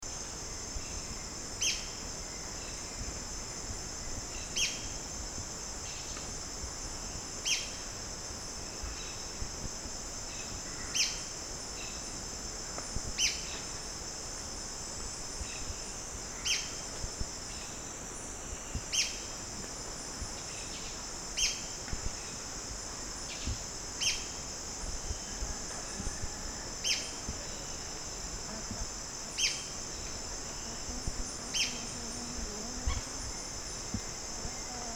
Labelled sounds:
White-crested Spadebill (Platyrinchus platyrhynchos)
- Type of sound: call
- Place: Machadinho d'Oeste, Rondônia, Brazil
- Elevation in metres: 90
- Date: 2014-02-09 08:30